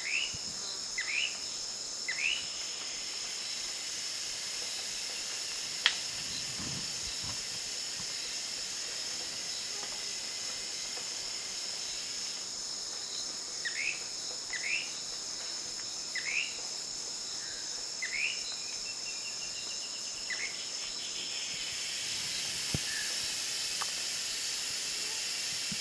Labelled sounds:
Golden-crowned Manakin (Lepidothrix vilasboasi)
- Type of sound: call